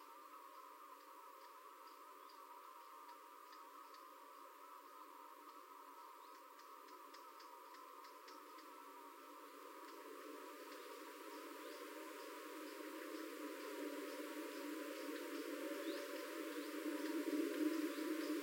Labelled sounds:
Eurasian Blackcap (Sylvia atricapilla)